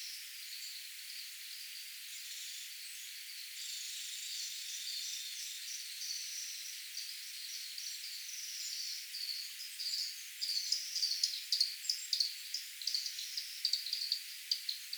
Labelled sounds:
Thorn-tailed Rayadito (Aphrastura spinicauda)
- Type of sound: call